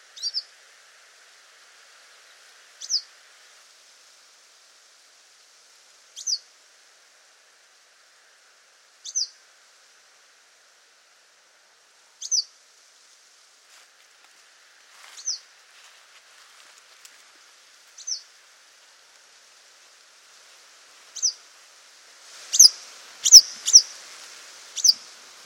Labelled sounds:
Western Yellow Wagtail (Motacilla flava)
- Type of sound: call